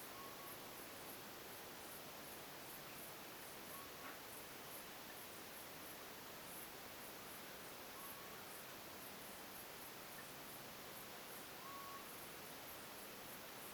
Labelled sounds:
Little Owl (Athene noctua)
- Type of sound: call